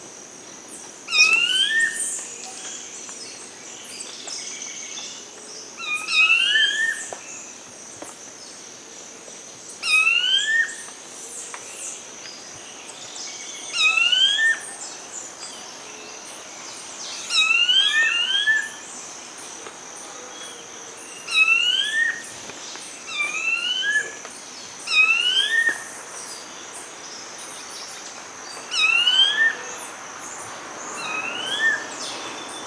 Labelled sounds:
Clay-colored Thrush (Turdus grayi)
- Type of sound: call
- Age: adult
- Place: La Virgen, Sarapiqui, Heredia Province, Costa Rica
- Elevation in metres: 190
- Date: 2024-02-05 06:30